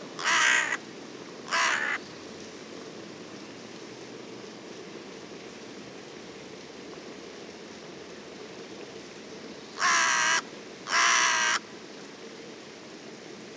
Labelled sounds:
Carrion Crow (Corvus corone)
- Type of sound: call